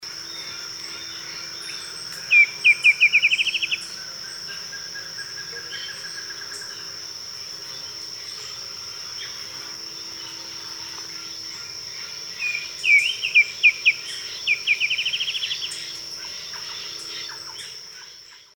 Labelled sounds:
Black-capped Becard (Pachyramphus marginatus)
- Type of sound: song
- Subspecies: marginatus
- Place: Reserva Natural da Vale - Linhares, Espirito Santo, Brazil
- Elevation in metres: 40
- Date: 2004-03-13 06:24
- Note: Open area at edge of humid forest